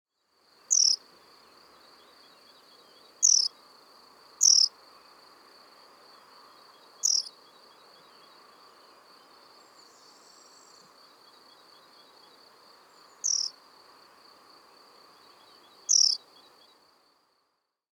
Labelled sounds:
Corn Bunting (Emberiza calandra)
- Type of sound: alarm call
- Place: Cordes-sur-Ciel), Tarn, Occitanie, France
- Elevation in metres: 180
- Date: 2024-04-13 20:00